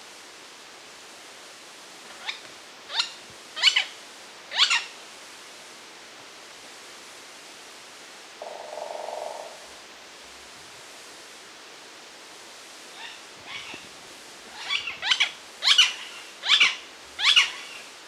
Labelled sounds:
Ochre-backed Woodpecker (Celeus ochraceus)